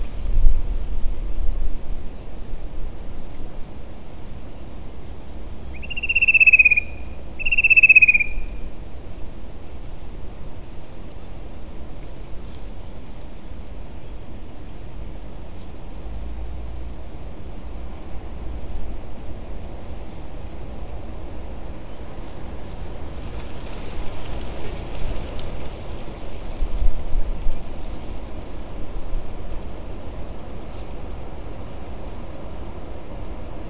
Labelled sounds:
Fan-tailed Cuckoo (Cacomantis flabelliformis)
- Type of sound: song